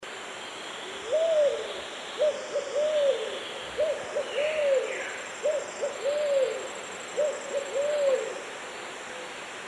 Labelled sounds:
Pale-vented Pigeon (Patagioenas cayennensis)
- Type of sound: song
- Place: Igarapé do Limão, Ilha do Curuá, Arquipélago do Bailique, Macapá, Amapá, Brazil
- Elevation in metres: 30
- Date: 1996-11-14 7:20